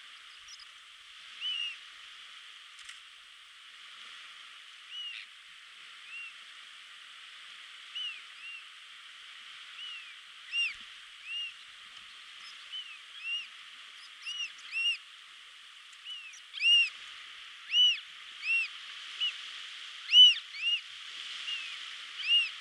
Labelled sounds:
American Oystercatcher (Haematopus palliatus)
- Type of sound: alarm call